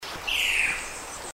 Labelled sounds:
Cocoa Woodcreeper (Xiphorhynchus susurrans)
- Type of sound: call
- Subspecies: costaricensis
- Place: Carara National Park, Puntarenas Province, Costa Rica
- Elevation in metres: 20
- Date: 2014-01-19 09:30